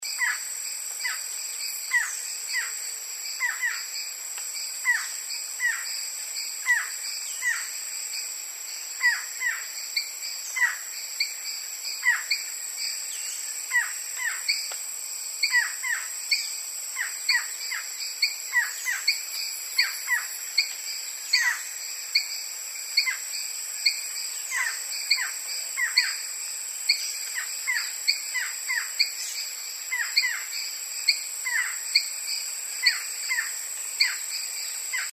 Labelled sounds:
Mouse-colored Antshrike (Thamnophilus murinus)
- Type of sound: song
- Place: Zuid-Para, Para, Suriname
- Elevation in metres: 10
- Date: 2017-11-10 15:33